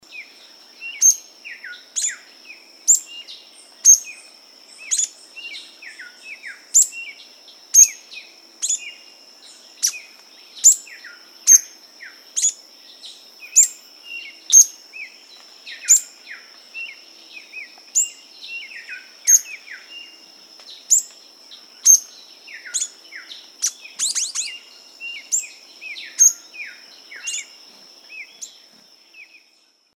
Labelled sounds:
Saw-billed Hermit (Ramphodon naevius)
- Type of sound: song
- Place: Ubatuba, SP. Folha Seca, Brazil
- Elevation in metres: 30
- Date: 2001-01-05 06:28
- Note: Humid forest on the foothills of the coastal escarpment. The bird was perched 1.5 m above ground in thick undergrowth